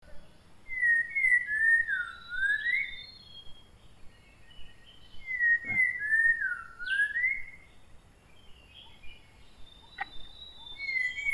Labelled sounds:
Rufous-tailed Shama (Copsychus pyrropygus)
- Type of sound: song
- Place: SAFE project, Sabah, Borneo, Malaysia
- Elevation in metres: 180
- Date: 2014-05-15 07:00